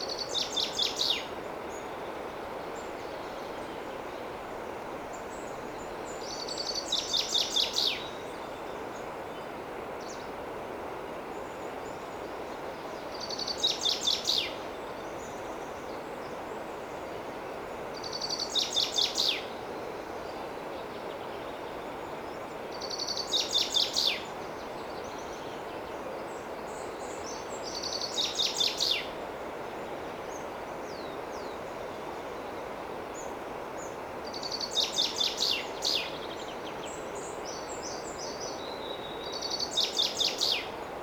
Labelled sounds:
Common Chaffinch (Fringilla coelebs)
- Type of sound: song